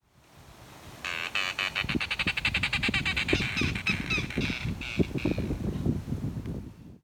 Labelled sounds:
Anhinga (Anhinga anhinga)
- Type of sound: call
- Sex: male
- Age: adult
- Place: Circle B Bar Reserve, Polk Cty, Florida, United States
- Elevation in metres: 30
- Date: 2020-01-04 16:32
- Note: natural vocalization calls of two males in pond